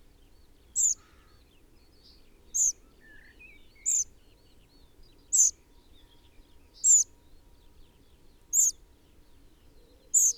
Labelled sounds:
Eurasian Wren (Troglodytes troglodytes)